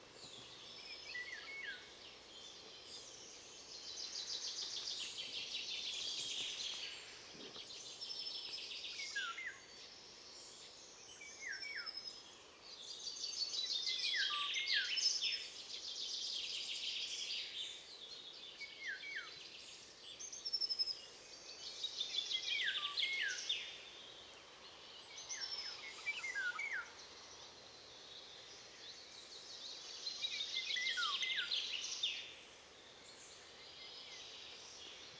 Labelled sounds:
Eurasian Golden Oriole (Oriolus oriolus)
- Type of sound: song
- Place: Les Bréviaires, Yvelines, Île-de-France, France
- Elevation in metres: 170
- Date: 2020-05-22 05:30